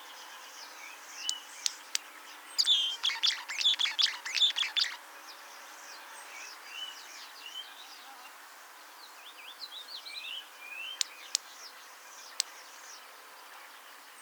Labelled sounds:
Spot-throated Hummingbird (Thaumasius taczanowskii)
- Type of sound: song